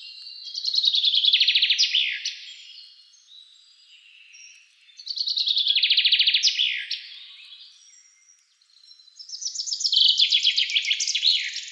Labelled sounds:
Common Chaffinch (Fringilla coelebs)
- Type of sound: song